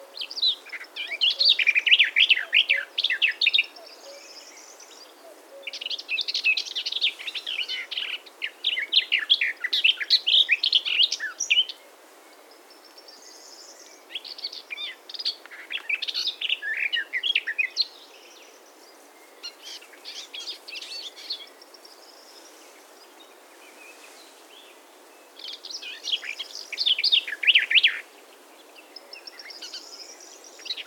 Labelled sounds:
Garden Warbler (Sylvia borin)
- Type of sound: song
- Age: adult
- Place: Gmina Osieczna, leszczyński, wielkopolskie, Poland
- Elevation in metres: 70
- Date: 2020-05-07 17:53
- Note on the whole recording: Comments: The same individual in XC558393. Recording modifications: high pass filter 300 Hz 48 dB, normalized -3 dB. ZOOM H1n. Modified using Audacity. Habitat: The ecotone between shrubbery and meadows. Bird singing from the tree in shrubbery. Weather and other conditions: Sunny, clear sky